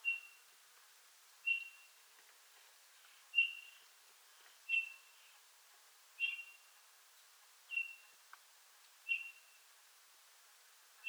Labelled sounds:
Townsend's Solitaire (Myadestes townsendi)